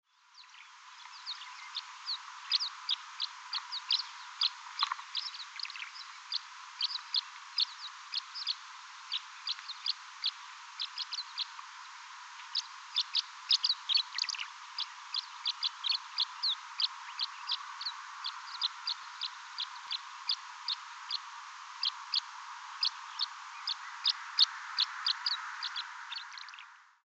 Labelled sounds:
Tree Swallow (Tachycineta bicolor)
- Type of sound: call, flight call
- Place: Valemout Lumber Yards, British Columbia, Canada
- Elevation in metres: 800
- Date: 2014-06-06 18:00